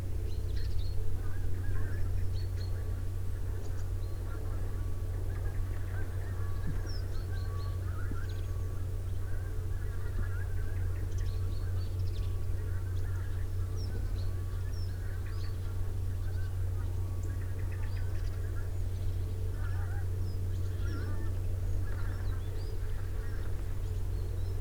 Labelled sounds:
Pink-footed Goose (Anser brachyrhynchus)